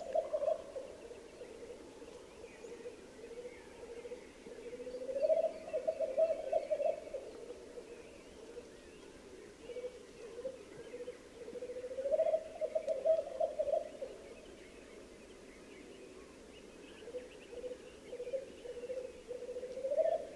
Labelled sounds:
Black Grouse (Lyrurus tetrix)
- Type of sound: song